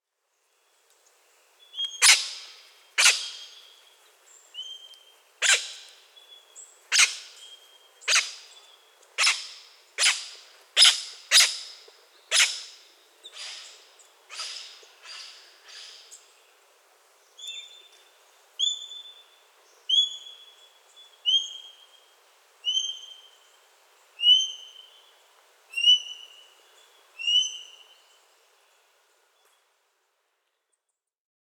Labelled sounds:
Australian King Parrot (Alisterus scapularis)
- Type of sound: call, song
- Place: Mummel Gulf National Park, New South Wales, Australia
- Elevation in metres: 1200
- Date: 2020-06-25 08:00